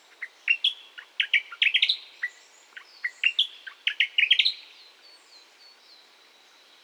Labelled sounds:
Gray's Grasshopper Warbler (Helopsaltes fasciolatus)
- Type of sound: song
- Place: Bol'shaya Rechka, Irkutsky District, Irkutskaya oblast', Russian Federation
- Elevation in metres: 460
- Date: 2019-06-18 11:00